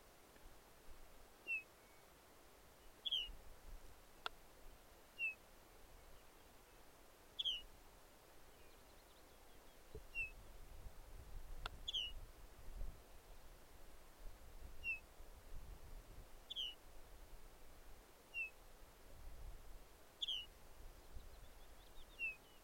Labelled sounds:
Lapland Longspur (Calcarius lapponicus)
- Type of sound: alarm call